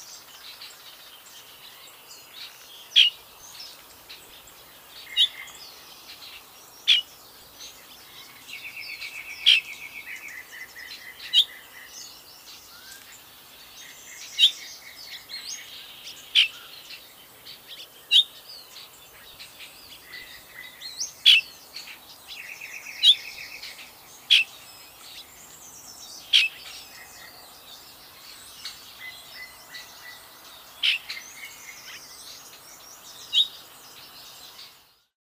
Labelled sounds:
Hooded Oriole (Icterus cucullatus)
- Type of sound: call